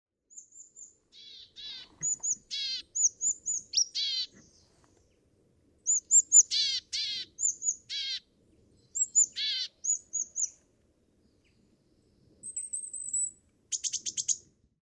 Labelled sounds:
Willow Tit (Poecile montanus)
- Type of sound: call
- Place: Åstarpe mosse, Skåne County, Sweden
- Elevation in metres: 190
- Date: 2022-03-20 08:30